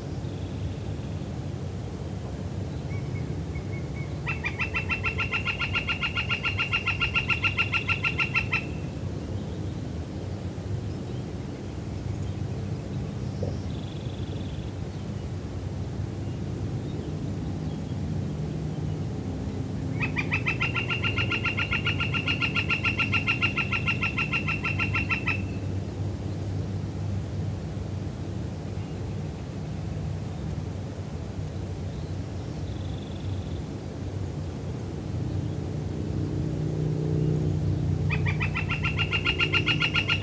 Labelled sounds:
Northern Flicker (Colaptes auratus)
- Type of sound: call